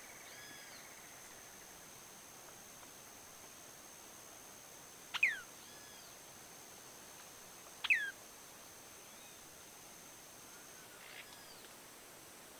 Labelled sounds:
Large Elaenia (Elaenia spectabilis)
- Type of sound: call